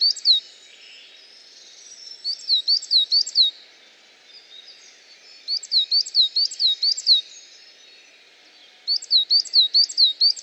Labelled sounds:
Coal Tit (Periparus ater)